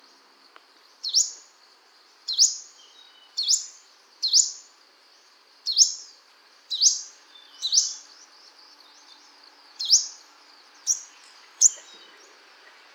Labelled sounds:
Olive-backed Sunbird (Cinnyris jugularis)
- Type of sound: call
- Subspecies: rhizophorae
- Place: Ming Feng boardwalk trail at Jianfengling, Hainan Sheng, China
- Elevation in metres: 950
- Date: 2018-03-21 09:30
- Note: Disturbed area at beginning of trail. Normalised, 8dB NR, 12dB HP 1kHz